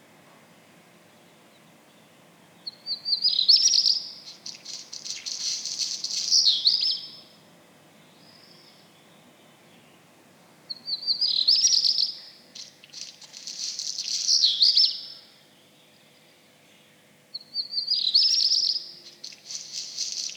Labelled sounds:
Black Redstart (Phoenicurus ochruros)
- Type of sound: song